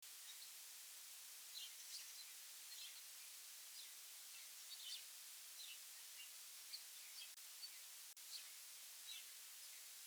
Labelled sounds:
Eurasian Tree Sparrow (Passer montanus)
- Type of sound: call, group song, social call, song
- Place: Kapellenstraße, Hagenheim, Landsberg am Lech (near Hofstetten), Oberbayern, Bayern, Germany
- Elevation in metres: 700
- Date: 2014-02-04 13:36
- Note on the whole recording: a little grop of Tree Sparrows, singing together, calling special social calls (at the end of the recording)